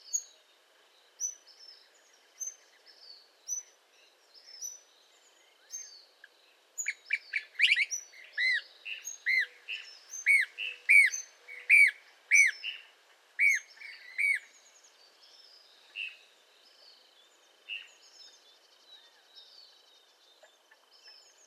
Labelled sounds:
Brown-crested Flycatcher (Myiarchus tyrannulus)